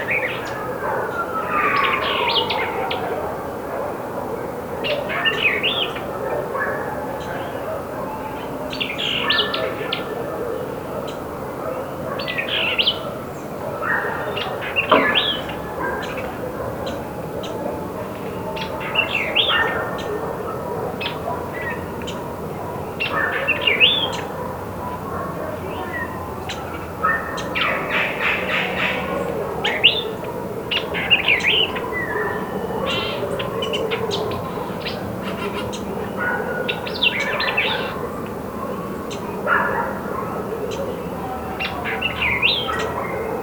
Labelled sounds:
Cassin's Vireo (Vireo cassinii)
- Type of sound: call, song, dawn call
- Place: Xalapa Enríquez, Xalapa, Veracruz, Mexico
- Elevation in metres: 1400
- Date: 2015-10-14 08:05